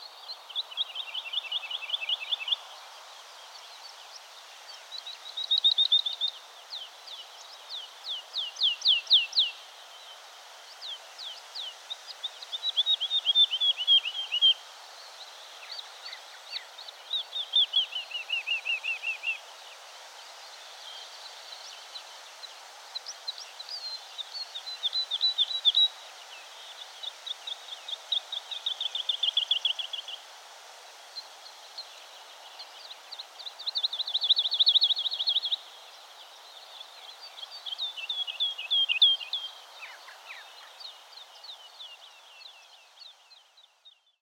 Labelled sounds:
Woodlark (Lullula arborea)
- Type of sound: song